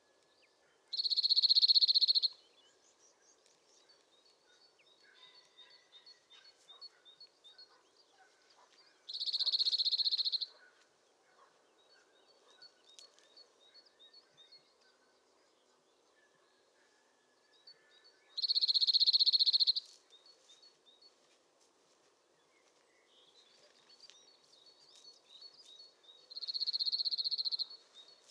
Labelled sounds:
Cirl Bunting (Emberiza cirlus)
- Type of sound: song
- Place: Moisson, Yvelines, Île-de-France, France
- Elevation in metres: 30
- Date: 2021-03-07 08:00